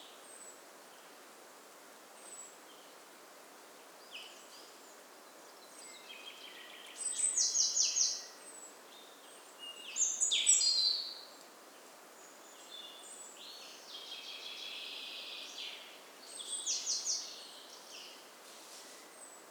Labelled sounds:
Eurasian Blue Tit (Cyanistes caeruleus)
- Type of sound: song